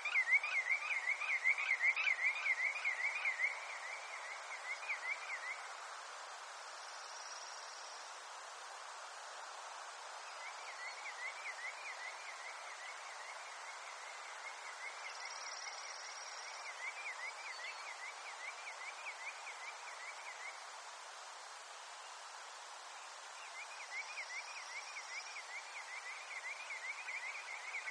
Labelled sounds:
Greater Yellowlegs (Tringa melanoleuca)
- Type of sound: call